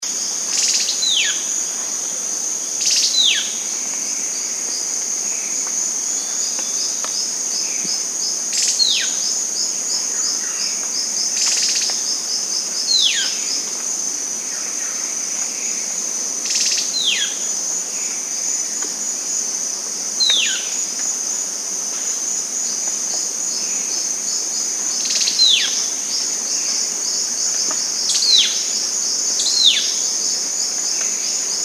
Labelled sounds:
Spot-winged Antbird (Myrmelastes leucostigma)
- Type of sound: call
- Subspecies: subplumbeus
- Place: Shiripuno Amazon Lodge, Huaorani reserve, border of Orellana and Pastaza, Ecuador
- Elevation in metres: 220
- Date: 2007-05-11 08:53